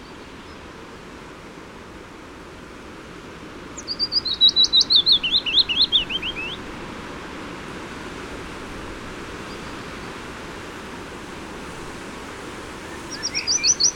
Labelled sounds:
Willow Warbler (Phylloscopus trochilus)
- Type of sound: song